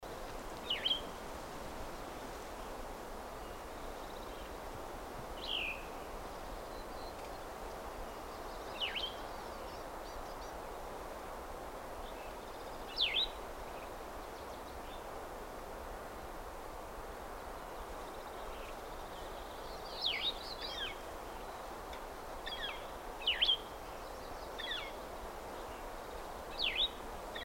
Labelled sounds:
Plumbeous Vireo (Vireo plumbeus)
- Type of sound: song
- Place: Tonto National Forest (near Payson), Gila County, Arizona, United States
- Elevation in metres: 1800
- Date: 2014-05-15 11:18